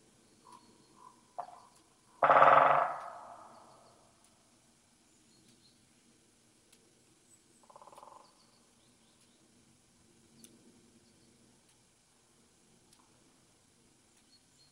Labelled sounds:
Great Spotted Woodpecker (Dendrocopos major)